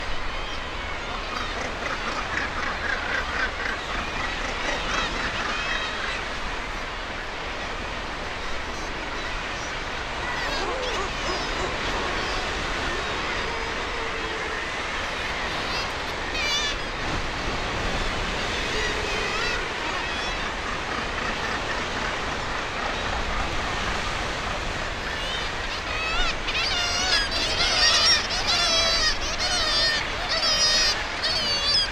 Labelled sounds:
Black-legged Kittiwake (Rissa tridactyla)
- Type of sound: call, flight call, song
- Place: Bempton, East Riding of Yorkshire, England, United Kingdom
- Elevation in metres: 60
- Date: 2018-06-27 06:38